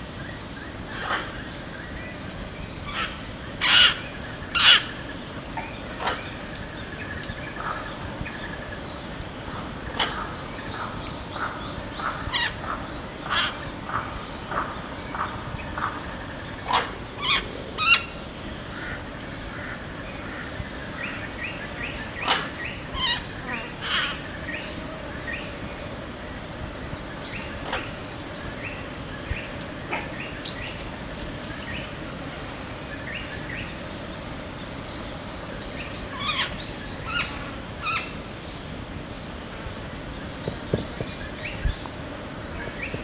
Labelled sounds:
Blue-naped Parrot (Tanygnathus lucionensis)
- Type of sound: call